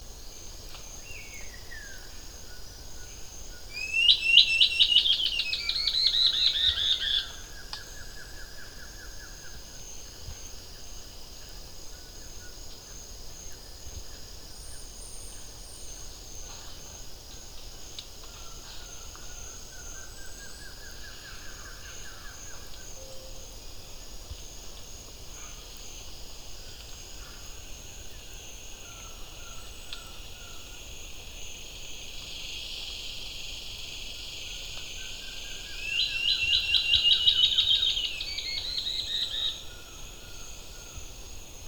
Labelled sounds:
Rufous-throated Antbird (Gymnopithys rufigula)
- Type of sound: song
- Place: Tabajos tracks, Sao Gabriel da Cachoeira, Amazonas, Brazil
- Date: 2006-07-22 07:00
- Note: ID certainty 100%. (Archiv. tape 393 side A track 10 seq. A)